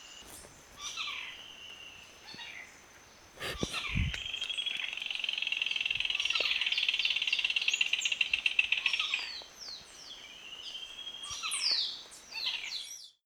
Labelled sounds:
Squirrel Cuckoo (Piaya cayana)
- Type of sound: flight call
- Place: San Lorenzo, Tarrazu, San José, Costa Rica
- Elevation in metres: 600
- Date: 2020-05-09 10:30